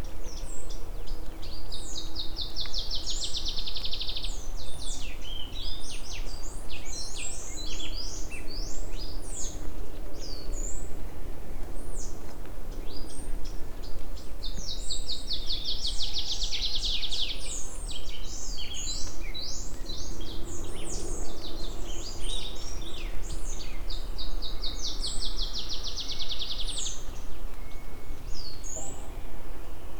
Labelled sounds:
Pale-naped Brushfinch (Atlapetes pallidinucha)
- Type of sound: song